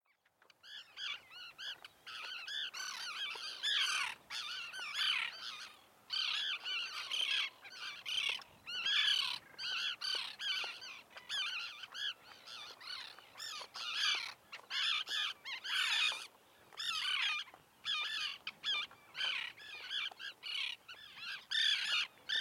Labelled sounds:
White-cheeked Tern (Sterna repressa)
- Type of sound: flight call
- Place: Abu Dhabi, United Arab Emirates
- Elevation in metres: 0
- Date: 2019-05-03 10:00
- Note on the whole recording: Calls from small numbers of birds flying over breeding island. Some pairs with eggs. High pass filter applied at 1000Hz / 12db to remove wind hum